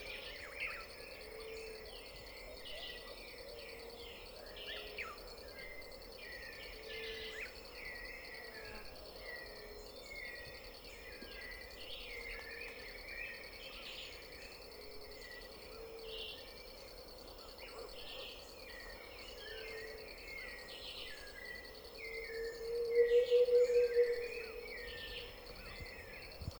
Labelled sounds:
Variegated Antpitta (Grallaria varia)
- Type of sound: song